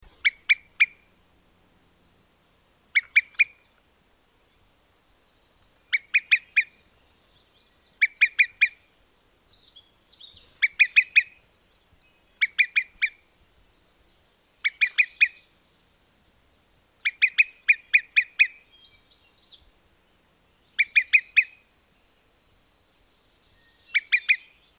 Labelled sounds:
Olive-sided Flycatcher (Contopus cooperi)
- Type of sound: call
- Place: Church Pond Bog, Carroll Co., New Hampshire, United States
- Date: 2010-05-23 07:20